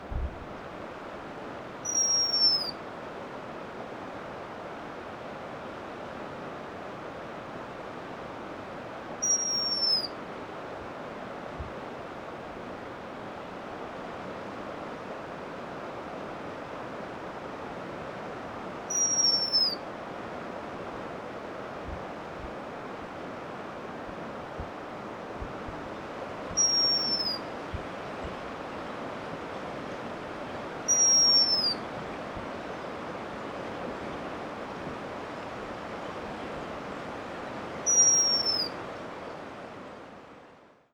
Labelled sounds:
Maroon-belted Chat-Tyrant (Ochthoeca thoracica)
- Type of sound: call
- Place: Above Leymebamba, Peru
- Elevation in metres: 2500
- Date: 2023-03-18 08:30